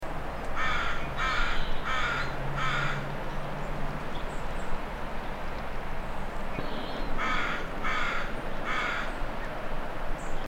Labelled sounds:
American Crow (Corvus brachyrhynchos)
- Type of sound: call
- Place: Tower Point, Metchosin, Vancouver Island, BC, Canada
- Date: 2013-02-12 09:27